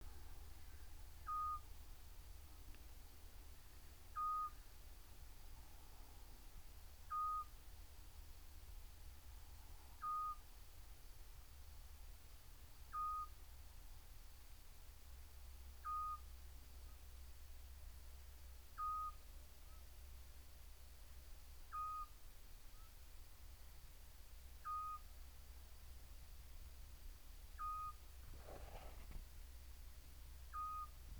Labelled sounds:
Eurasian Scops Owl (Otus scops)
- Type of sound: call
- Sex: male
- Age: adult
- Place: Kladruby nad Labem, Pardubice, Pardubický kraj, Czech Republic
- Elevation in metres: 220
- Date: 2021-06-18 22:55